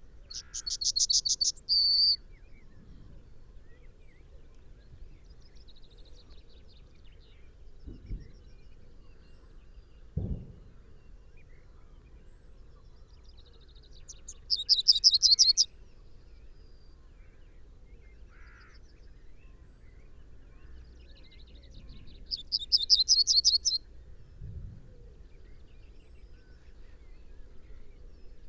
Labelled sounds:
Yellowhammer (Emberiza citrinella)
- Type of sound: song